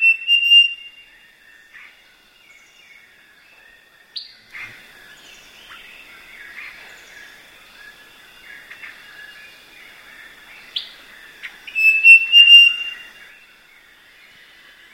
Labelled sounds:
Scaly-breasted Illadopsis (Illadopsis albipectus)
- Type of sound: song